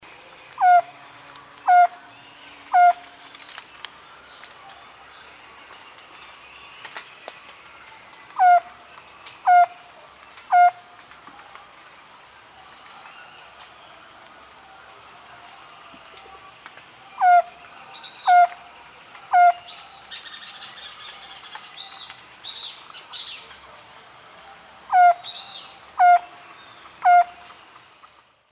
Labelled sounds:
Amazonian Antpitta (Hylopezus berlepschi)
- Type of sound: song
- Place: Serra dos Carajás. Rio Parauapebas, Brazil
- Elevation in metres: 170
- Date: 2002-02-02 07:20
- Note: In dense bamboo in várzea forest. Same bird as recorded in XC323881